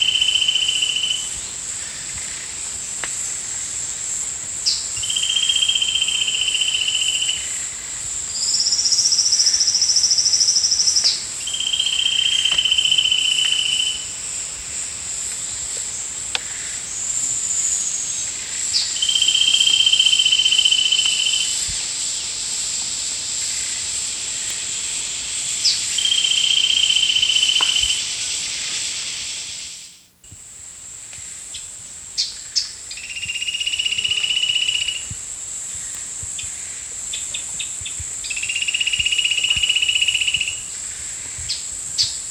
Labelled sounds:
Trilling Gnatwren (Ramphocaenus melanurus)
- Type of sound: song